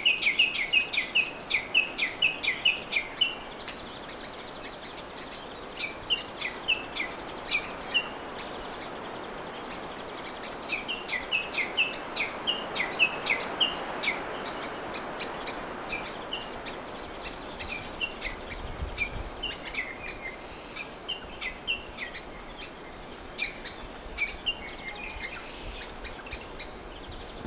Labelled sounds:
Japanese Bush Warbler (Horornis diphone)